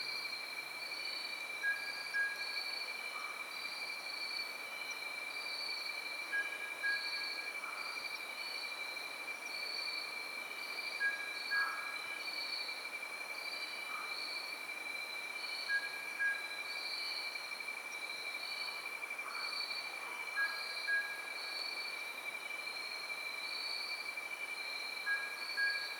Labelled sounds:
Mountain Scops Owl (Otus spilocephalus)
- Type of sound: song
- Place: KM38 Roadside, Doi Inthanon National Park, Thailand
- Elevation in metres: 1700
- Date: 2020-02-19 21:00